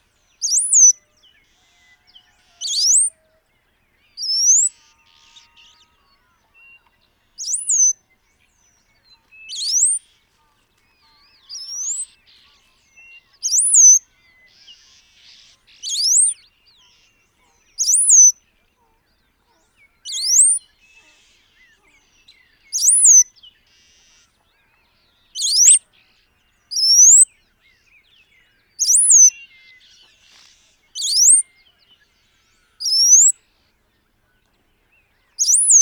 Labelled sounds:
Grey-winged Inca Finch (Incaspiza ortizi)